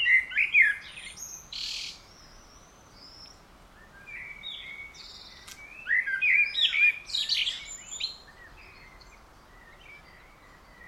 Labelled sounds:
Common Blackbird (Turdus merula)
- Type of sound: song